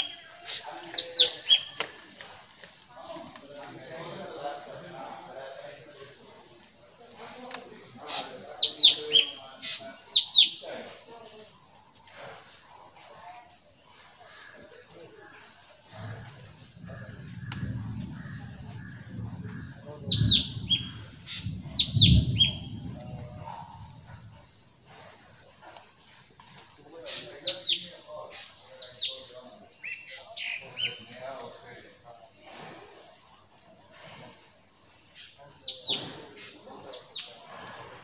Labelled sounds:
Golden-fronted Leafbird (Chloropsis aurifrons)